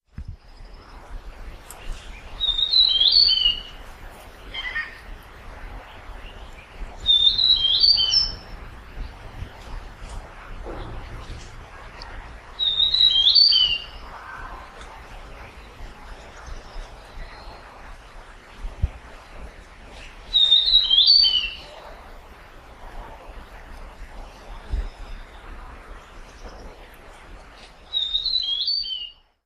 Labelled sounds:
Huet's Fulvetta (Alcippe hueti)
- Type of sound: song
- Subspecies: hueti
- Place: Fuzhou Forest Park, Fuzhou, Fujian Province, China
- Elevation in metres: 400
- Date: 2012-05-05